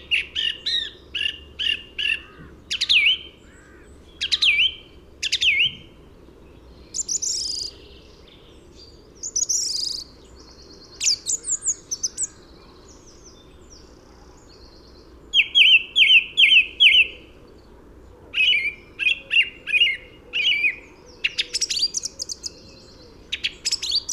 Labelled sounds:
Song Thrush (Turdus philomelos)
- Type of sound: song